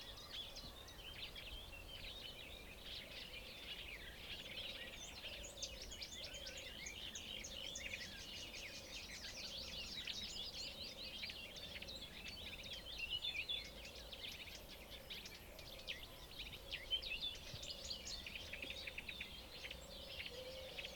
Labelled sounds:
Marsh Warbler (Acrocephalus palustris)
- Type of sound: song